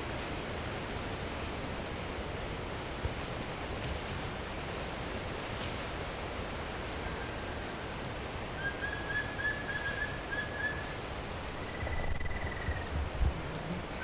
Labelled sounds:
Wing-barred Piprites (Piprites chloris)